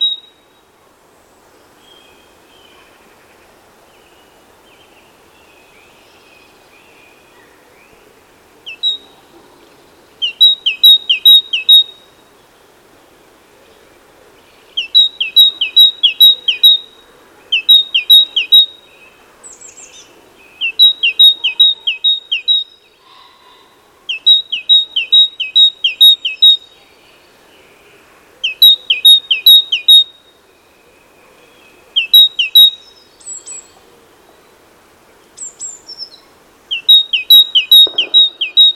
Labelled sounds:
Great Tit (Parus major)
- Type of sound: song